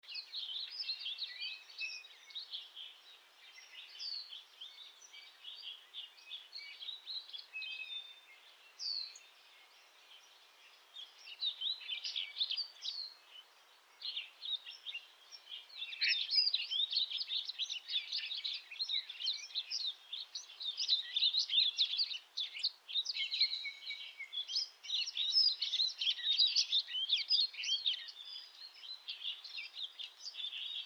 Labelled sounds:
Rustic Bunting (Emberiza rustica)
- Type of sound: song
- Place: Yexie, Songjiang, Shanghai, China
- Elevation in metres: 0
- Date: 2023-02-26 08:17